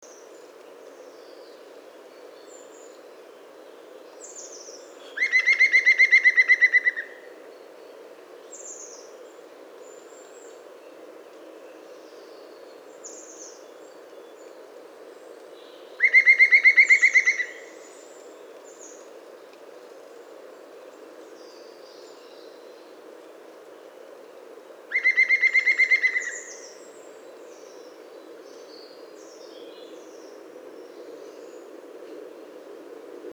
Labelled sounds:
Iberian Green Woodpecker (Picus sharpei)
- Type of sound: song
- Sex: male
- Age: adult
- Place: Argelès-sur-Mer, Pyrénées-Orientales, Occitanie, France
- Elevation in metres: 850
- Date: 2020-03-04 10:30